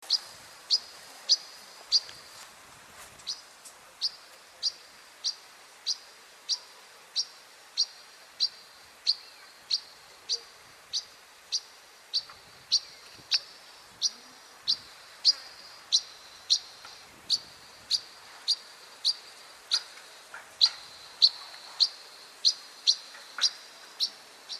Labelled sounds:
European Pied Flycatcher (Ficedula hypoleuca)
- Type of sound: call
- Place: Briteiros (Santo Estêvão), Guimarães, Braga, Portugal
- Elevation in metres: 130
- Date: 2019-09-14 15:06